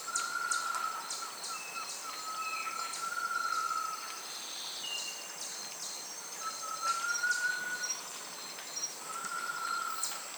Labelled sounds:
Thicket Antpitta (Hylopezus dives)
- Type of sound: song